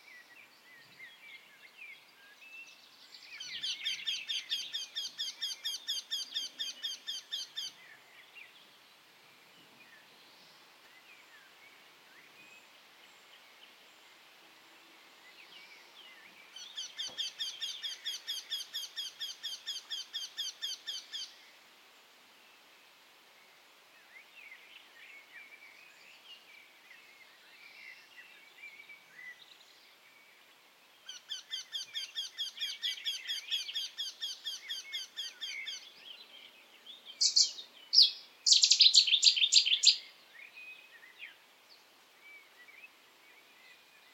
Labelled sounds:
Eurasian Wryneck (Jynx torquilla)
- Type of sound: song